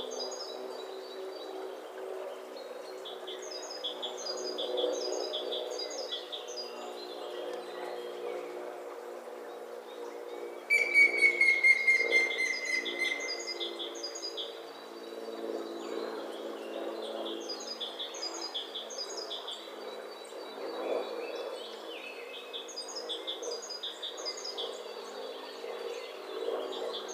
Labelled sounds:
Grey-headed Woodpecker (Picus canus)